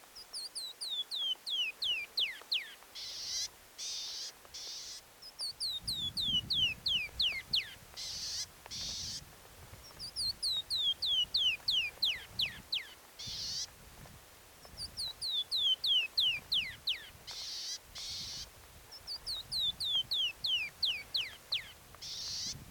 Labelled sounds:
Canyon Wren (Catherpes mexicanus)
- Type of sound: song
- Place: Montrose, Montrose County, Colorado, United States
- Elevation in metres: 2100
- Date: 2021-04-07 10:00